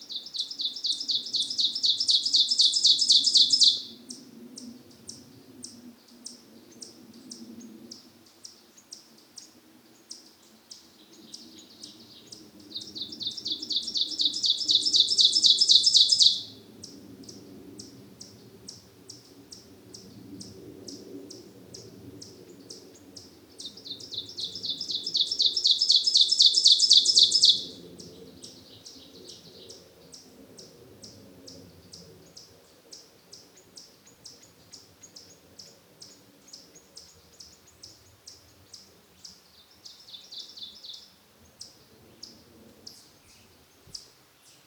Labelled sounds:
Ovenbird (Seiurus aurocapilla)
- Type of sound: song